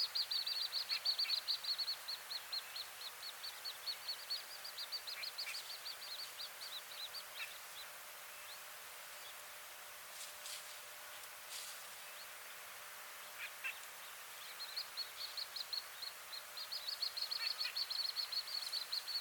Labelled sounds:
Little Grebe (Tachybaptus ruficollis)
- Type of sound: call